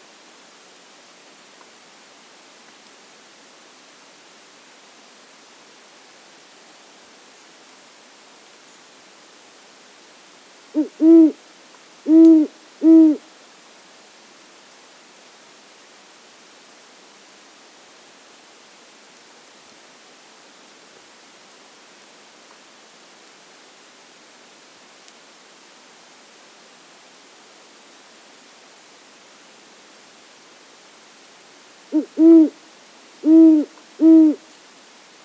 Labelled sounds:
Great Horned Owl (Bubo virginianus)
- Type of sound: song